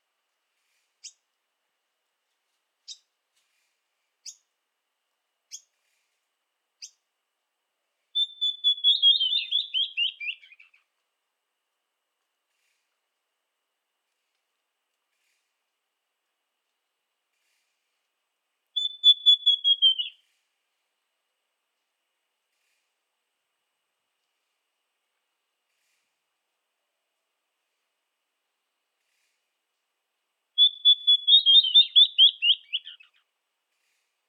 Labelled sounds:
Southern Chestnut-tailed Antbird (Sciaphylax hemimelaena)